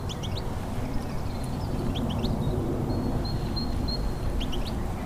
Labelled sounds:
European Goldfinch (Carduelis carduelis)
- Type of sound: call
- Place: Roosendaal, Roosendaal, Noord-Brabant, Netherlands
- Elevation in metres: 0
- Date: 2021-04-12 19:45